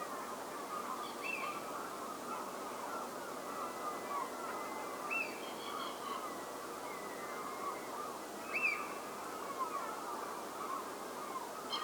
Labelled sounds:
Common Moorhen (Gallinula chloropus)
- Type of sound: call, flight call, nocturnal flight call
- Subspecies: chloropus
- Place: Knott End-on-Sea, Fylde, Lancashire, England, United Kingdom
- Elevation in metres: 0
- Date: 2021-03-18 01:32